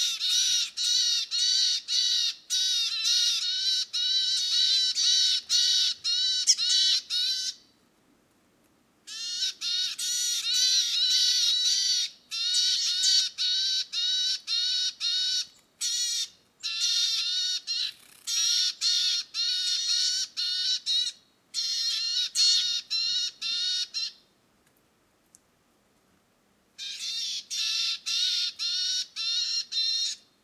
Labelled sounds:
Willow Tit (Poecile montanus)
- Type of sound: call